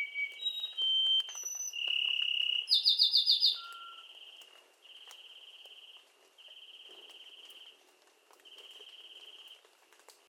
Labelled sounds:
Chestnut-breasted Wren (Cyphorhinus thoracicus)
- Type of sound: song